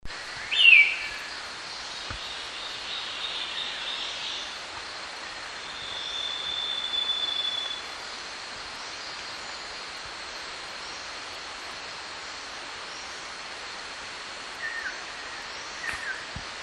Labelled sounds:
Green-backed Robin (Pachycephalopsis hattamensis)
- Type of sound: call
- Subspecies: hattamensis
- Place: Arfak Mountain Trek, near Mokwan Village, Irian Jaya Barat, Papua, Indonesia
- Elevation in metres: 1570
- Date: 2008-08-18 06:55